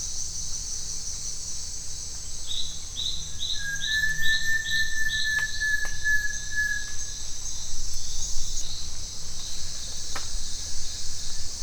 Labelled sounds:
Streak-chested Antpitta (Hylopezus perspicillatus)
- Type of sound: song